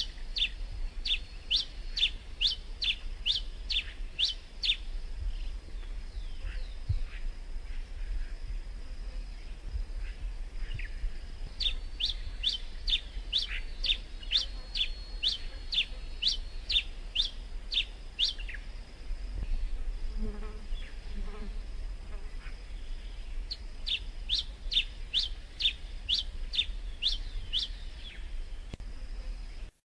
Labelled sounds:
Red Pileated Finch (Coryphospingus cucullatus)
- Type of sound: song